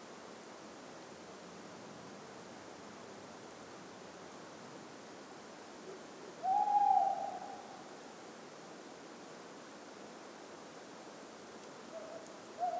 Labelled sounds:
Tawny Owl (Strix aluco)
- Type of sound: song